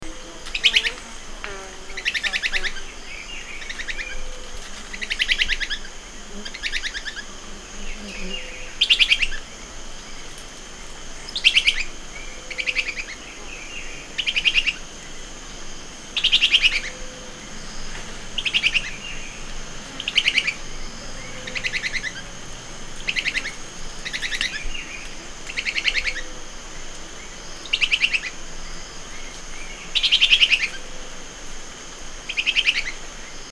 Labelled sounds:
Olivaceous Flatbill (Rhynchocyclus olivaceus)
- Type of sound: canto
- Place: FLONA de Carajás, Parauapebas-PA, Pará, Brazil
- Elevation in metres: 400
- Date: 2014-07-19 15:00
- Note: remarks:Ninho fotografado; habitat:Amazônia - Centro Xingu; recorder:Sony PCM-M10; microphone:Sennheiser ME-066; volume setting:??; weather:Ensolarado